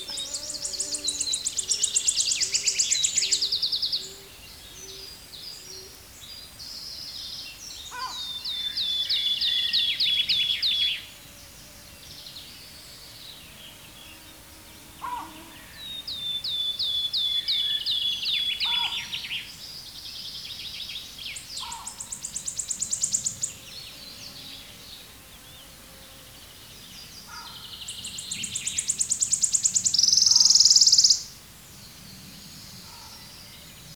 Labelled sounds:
Wood Warbler (Phylloscopus sibilatrix)
- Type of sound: song